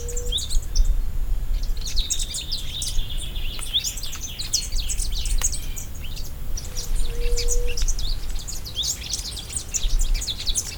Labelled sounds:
White-vented Euphonia (Euphonia minuta)
- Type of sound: song